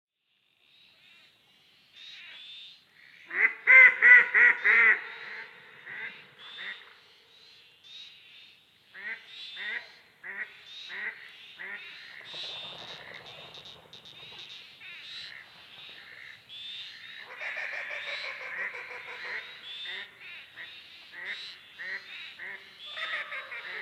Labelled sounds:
Pacific Black Duck (Anas superciliosa)
- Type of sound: call, song
- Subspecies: superciliosa
- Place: Gilgai Wetland, Pilliga, New South Wales, Australia
- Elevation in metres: 220
- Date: 2020-06-27 19:30
- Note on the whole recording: Variety of calls at night. Also Grey Teal calling in background with the laughing-type calls